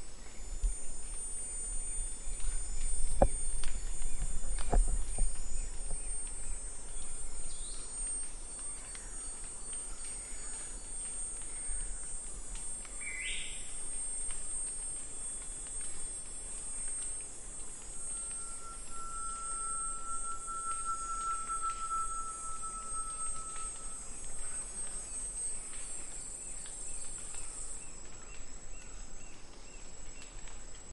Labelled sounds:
Brazilian Tinamou (Crypturellus strigulosus)
- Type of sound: song